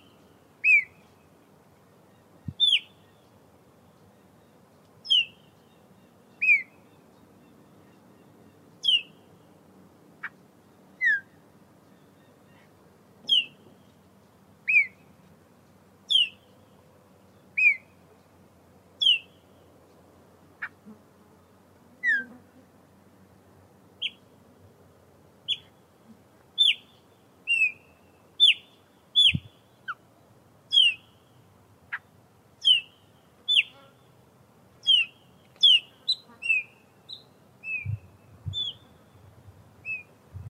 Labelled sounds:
Chopi Blackbird (Gnorimopsar chopi)
- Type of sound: song